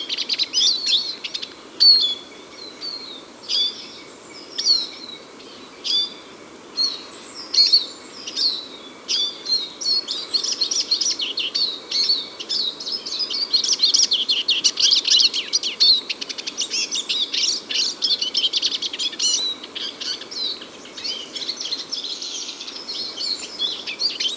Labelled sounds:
Eurasian Siskin (Spinus spinus)